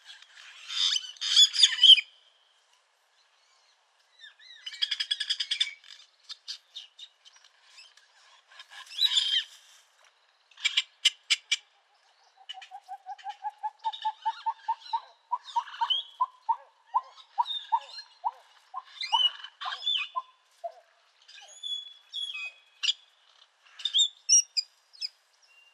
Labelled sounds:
Great-tailed Grackle (Quiscalus mexicanus)